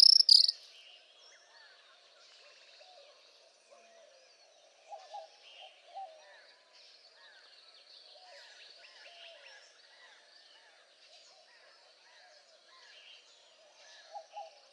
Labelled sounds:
Tropical Kingbird (Tyrannus melancholicus)
- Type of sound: call